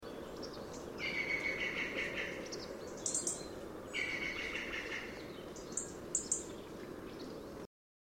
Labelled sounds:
European Green Woodpecker (Picus viridis)
- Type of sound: flight call
- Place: Creys-Mépieu, Isère, Auvergne-Rhône-Alpes, France
- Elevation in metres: 240
- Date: 2018-10-06 09:00